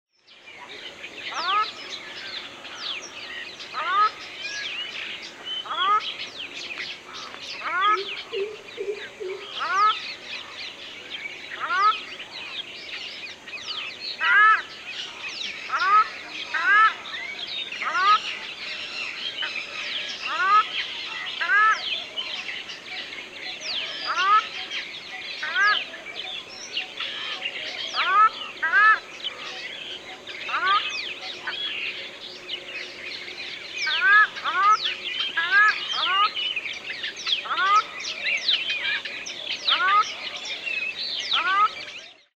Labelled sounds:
Ruddy Shelduck (Tadorna ferruginea)
- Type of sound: call
- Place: Keoladeo National Park, Bharatpur, Rajasthan, India
- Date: 2019-04-06 08:00
- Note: Calls of a pair